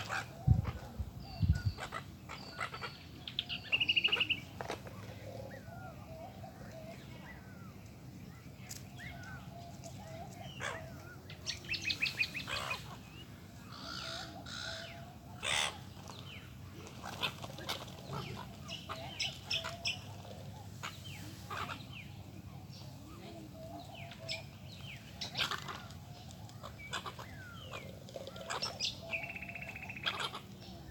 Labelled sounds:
Silver Gull (Chroicocephalus novaehollandiae)
- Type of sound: call